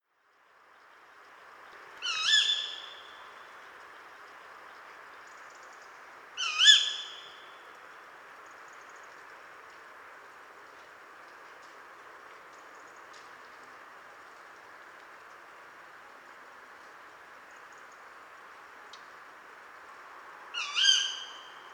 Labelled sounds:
Tawny Owl (Strix aluco)
- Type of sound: call
- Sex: female
- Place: Castricum, Castricum, Noord-Holland, Netherlands
- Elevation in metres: 0
- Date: 2020-09-14 6:00